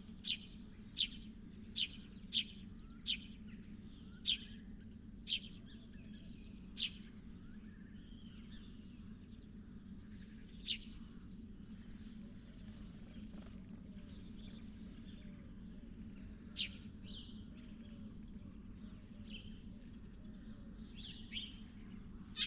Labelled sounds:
Eurasian Tree Sparrow (Passer montanus)
- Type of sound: call